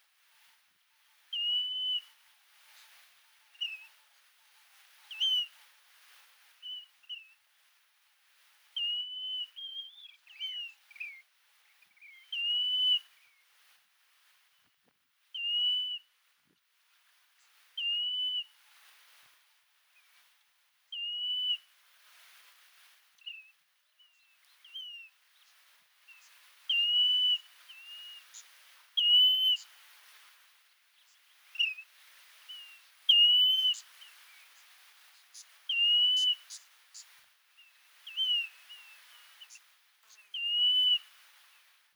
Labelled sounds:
Blue-naped Mousebird (Urocolius macrourus)
- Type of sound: call